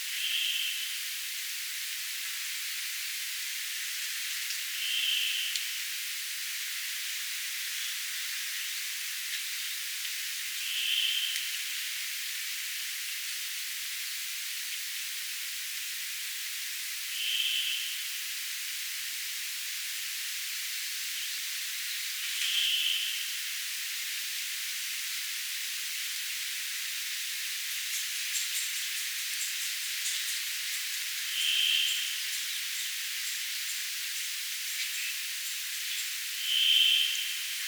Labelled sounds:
Brambling (Fringilla montifringilla)
- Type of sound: call
- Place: Baikal Ringing Station, Tankhoy, Irkutsk, Russian Federation
- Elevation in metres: 440
- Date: 2018-06-08 09:38